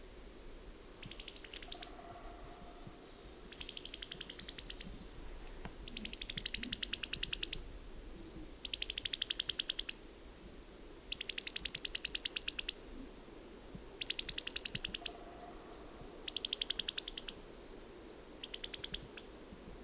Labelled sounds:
Hazel Grouse (Tetrastes bonasia)
- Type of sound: call
- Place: Heby Municipality, Uppsala län, Sweden
- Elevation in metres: 70
- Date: 2021-03-03 08:30